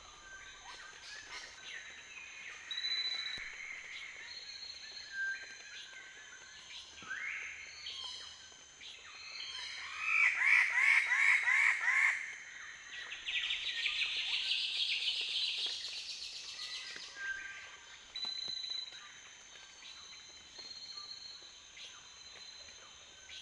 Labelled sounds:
Standardwing (Semioptera wallacii)
- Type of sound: song